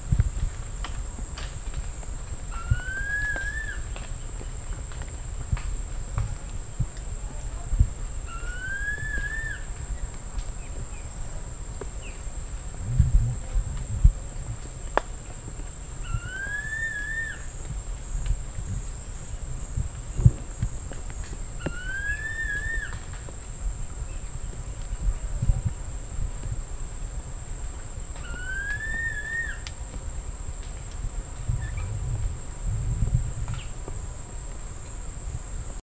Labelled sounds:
Rufous-tailed Flatbill (Ramphotrigon ruficauda)
- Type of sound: call